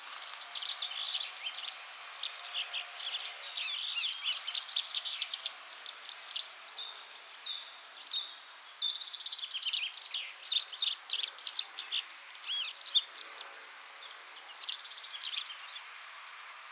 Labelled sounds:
White Wagtail (Motacilla alba)
- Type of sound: call, song
- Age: adult
- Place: Egelsee (near Hofstetten), Landsberg/Lech, Upper Bavaria, Bavaria, Germany
- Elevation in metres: 650
- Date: 2015-04-09 15:33
- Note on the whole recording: sits on a bath roast. Song is mixed with a lot of calls